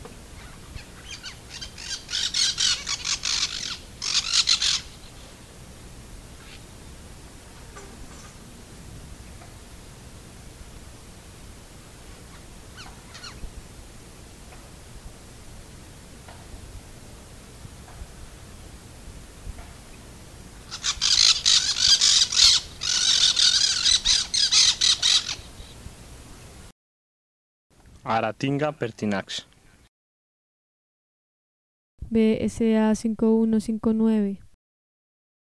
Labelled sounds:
Brown-throated Parakeet (Eupsittula pertinax)